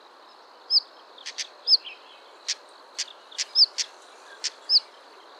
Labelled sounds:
Stejneger's Stonechat (Saxicola stejnegeri)
- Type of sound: call
- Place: Shek Wu Wai, New Territories, Hong Kong, China
- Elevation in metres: 10
- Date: 2020-11-13 08:00
- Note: Grass-shrub mix. NR, 12dB HP 800Hz